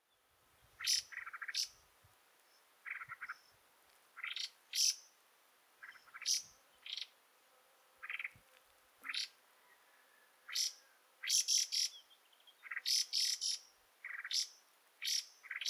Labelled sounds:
White-browed Laughingthrush (Pterorhinus sannio)
- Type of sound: call
- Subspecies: comis
- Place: Nam Feuang, Muang Nan, Luang Prabang, Laos
- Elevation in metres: 1800
- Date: 2022-05-01 13:30
- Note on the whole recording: Single bird calling while perched in a bush on hillside